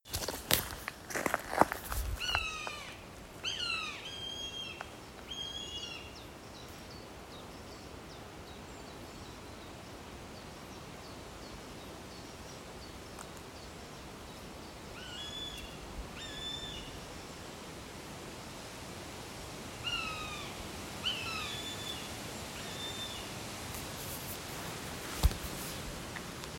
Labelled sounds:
Northern Goshawk (Accipiter gentilis)
- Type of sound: begging call
- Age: juvenile, nestling
- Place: Karlskrona Municipality, Blekinge County, Sweden
- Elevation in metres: 20
- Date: 2023-07-20 11:00
- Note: Calls came from a forest of tall broadleaf trees. Never heard nestlings of Accipiter gentilis, but the calls of this recording resemble other recordings to a great extend. Probably two birds